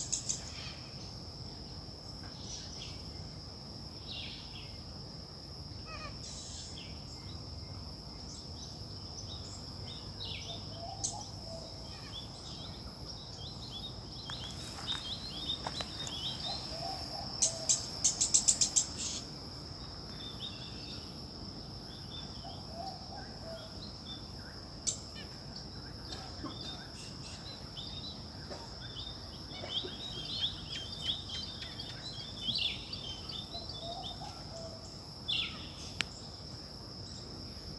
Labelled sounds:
Golden-headed Cisticola (Cisticola exilis)